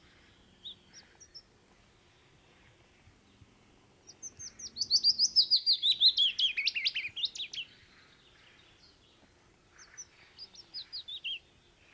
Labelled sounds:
Willow Warbler (Phylloscopus trochilus)
- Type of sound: song